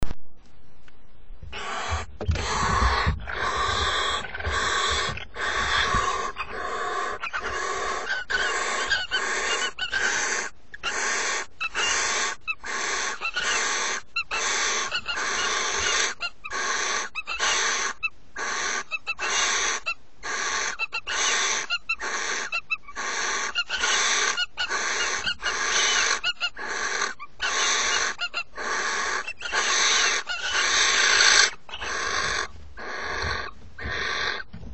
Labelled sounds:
Western Barn Owl (Tyto alba)
- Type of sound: call
- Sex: female, male
- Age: adult
- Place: Tart-l'Abbaye, Côte-d'Or, Bourgogne-Franche-Comté, France
- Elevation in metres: 200
- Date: 2021-03-25 01:50